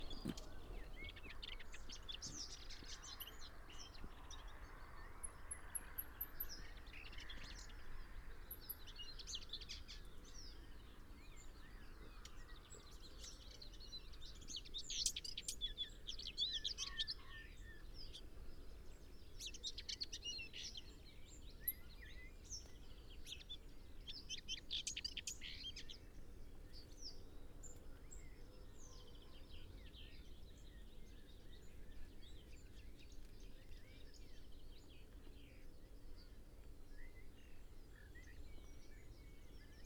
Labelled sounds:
Lesser Whitethroat (Curruca curruca)
- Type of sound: call, song
- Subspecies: curruca
- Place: Ryedale District (near Helperthorpe), North Yorkshire, England, United Kingdom
- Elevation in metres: 80
- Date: 2020-05-01 06:32